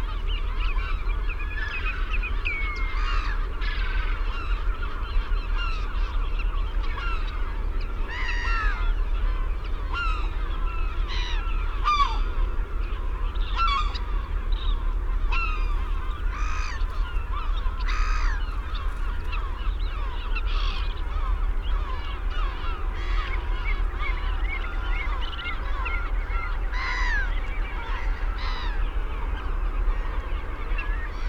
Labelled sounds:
Black-headed Gull (Chroicocephalus ridibundus)
- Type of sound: call